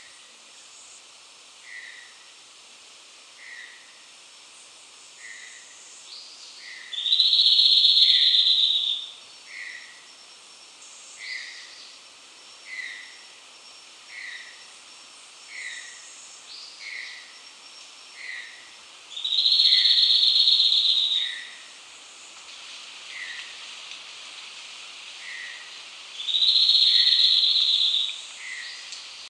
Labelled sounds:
Scalloped Antbird (Myrmoderus ruficauda)
- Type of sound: song